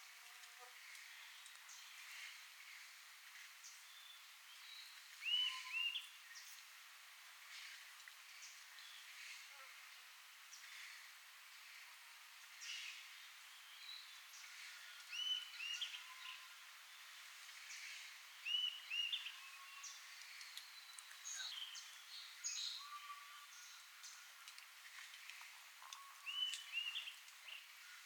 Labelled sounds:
Yungas Tyrannulet (Phyllomyias weedeni)